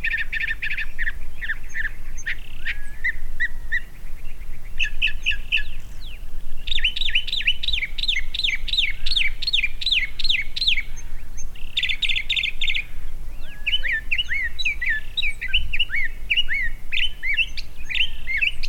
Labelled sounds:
Northern Mockingbird (Mimus polyglottos)
- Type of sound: song